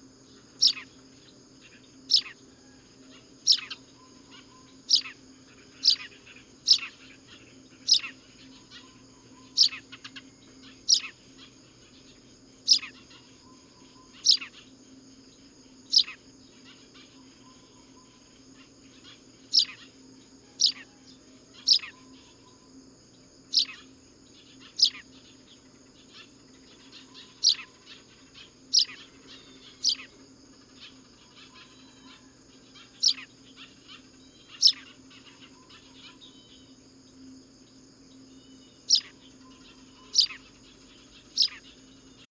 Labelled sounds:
Eurasian Tree Sparrow (Passer montanus)
- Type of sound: call